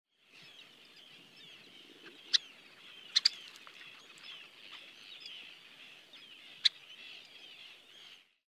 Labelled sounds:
Red-necked Phalarope (Phalaropus lobatus)
- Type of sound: call
- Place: Westfjords Region, Iceland
- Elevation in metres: 0
- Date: 2017-08-05 19:00